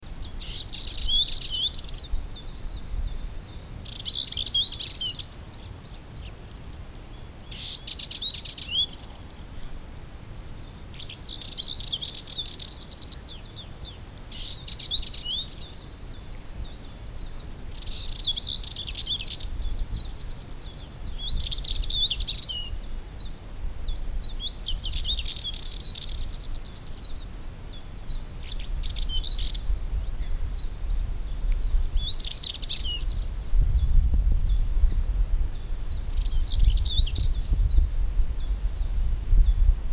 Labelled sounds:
Dartford Warbler (Curruca undata)
- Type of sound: song
- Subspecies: dartfordiensis
- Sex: male
- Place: Parentis-en-Born, Landes forest, Aquitaine, France
- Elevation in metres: 40
- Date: 2014-04-14 10:00
- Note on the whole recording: Bird flying in butterfly-like fashion before to perch at top of a small pine tree and singing. Breeding plumage and loud voice